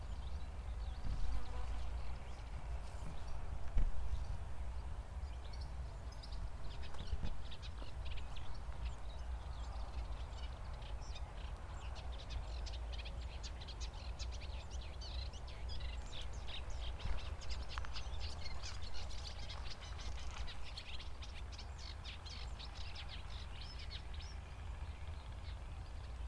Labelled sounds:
Eurasian Reed Warbler (Acrocephalus scirpaceus)
- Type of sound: song
- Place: Baix Camp (near Cambrils), Tarragona, Catalunya, Spain
- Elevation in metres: 0
- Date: 2020-06-01 10:00